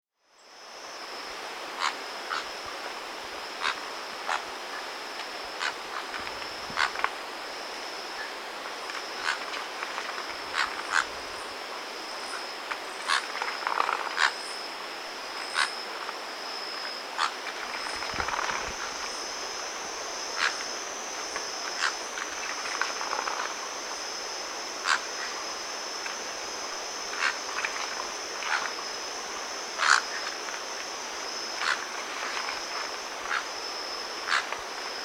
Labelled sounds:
White-headed Wren (Campylorhynchus albobrunneus)
- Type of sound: call
- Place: RNA Las Tangaras near Carmen del Atrato, Antioquia, Colombia
- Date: 2011-02-09 16:00